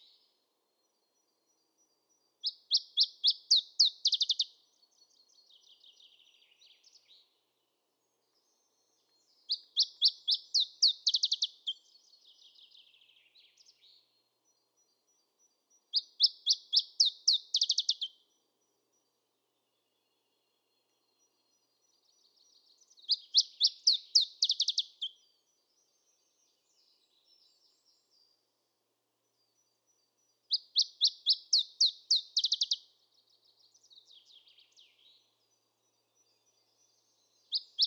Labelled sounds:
Iberian Chiffchaff (Phylloscopus ibericus)
- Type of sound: song